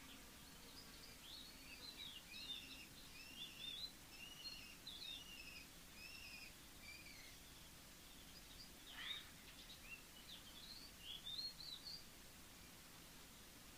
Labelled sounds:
Lesser Kestrel (Falco naumanni)